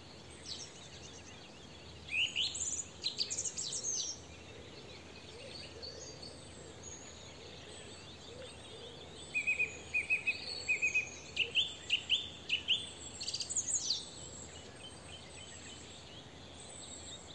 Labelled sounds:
Song Thrush (Turdus philomelos)
- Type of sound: song